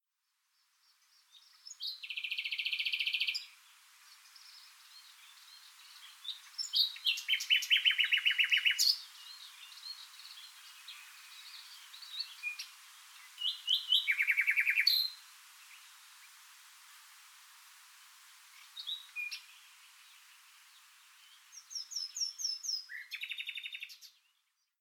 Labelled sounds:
Common Nightingale (Luscinia megarhynchos)
- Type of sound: song
- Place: Rosolina, Provincia di Rovigo, Veneto, Italy
- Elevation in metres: 10
- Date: 2017-05-27 08:30
- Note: • recording was little modified with audacity: normalized, highpass filter • Dune coastal environment, pine forest (Pinus pinea) • Think it was at a height of about 3m